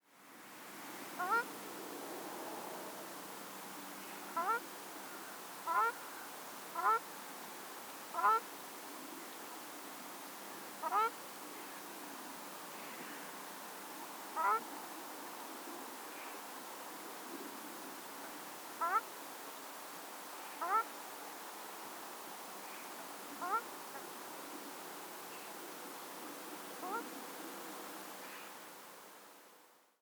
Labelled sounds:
Ruddy Shelduck (Tadorna ferruginea)
- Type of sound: call
- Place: Rankweil, Feldkirch District, Vorarlberg, Austria
- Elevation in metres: 420
- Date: 2021-11-14 14:00
- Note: pair of Ruddy Shelduck on a harvested corn field ZOOM H4n Pro, high pass filter 500-6db 300-24db